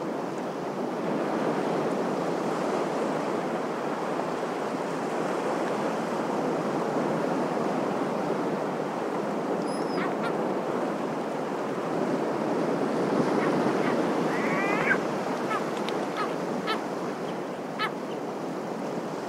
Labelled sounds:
Heermann's Gull (Larus heermanni)
- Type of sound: call